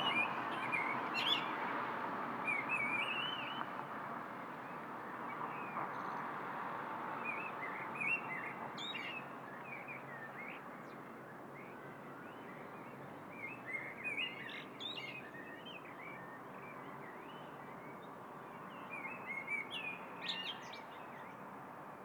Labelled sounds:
Common Blackbird (Turdus merula)
- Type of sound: song